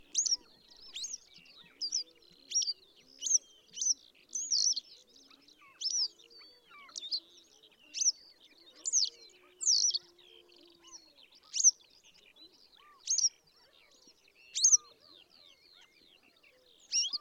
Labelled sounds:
Western Yellow Wagtail (Motacilla flava)
- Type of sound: call, song
- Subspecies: beema
- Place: Zolotaya Niva, Kazakhstan
- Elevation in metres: 167
- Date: 2011-05-09 05:46